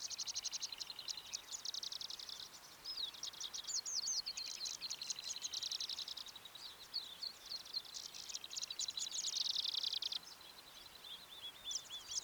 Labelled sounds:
Singing Bush Lark (Mirafra cantillans)
- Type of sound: song